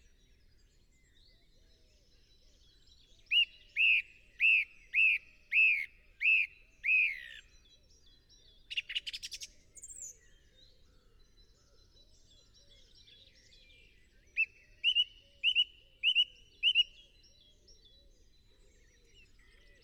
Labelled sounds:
Song Thrush (Turdus philomelos)
- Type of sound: song